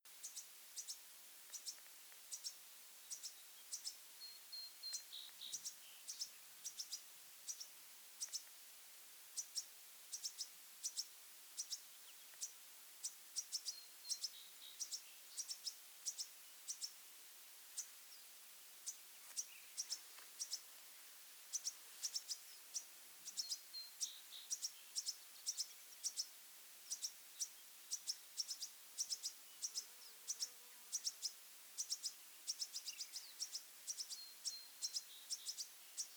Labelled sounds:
Lucy's Warbler (Leiothlypis luciae)
- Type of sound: begging call
- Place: Bill Williams River NWR, Arizona, United States
- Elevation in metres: 150
- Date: 2012-05-23
- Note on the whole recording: Juvenile begging